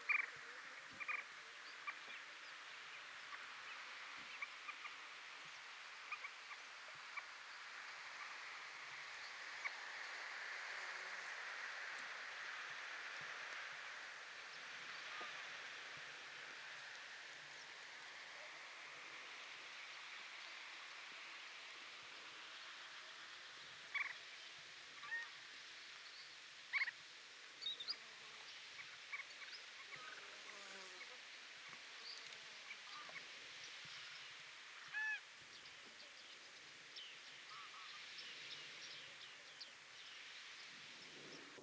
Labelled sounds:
Pallas's Sandgrouse (Syrrhaptes paradoxus)
- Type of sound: flight call